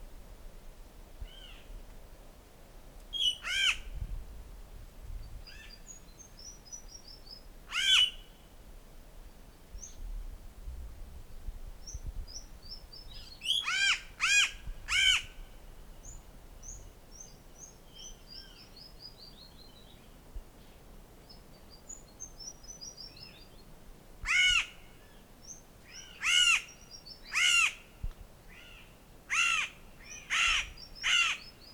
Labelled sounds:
Mariana Crow (Corvus kubaryi)
- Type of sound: alarm call
- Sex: male
- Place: Rota Island, United States
- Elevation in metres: 110
- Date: 2015-05-21 10:30
- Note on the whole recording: Less than one week post-typhoon Dolphin. Most of the forest defoliated. Banded adult male was alone, foraging on ground prior to recording then moved out of view, began aggression calling, with one or more M. Crow responding. Unseen crow continued to move in closer. Did not see interaction between the two, but sounded like a scuffle (this recording). Original male then left the area, unbanded adult remained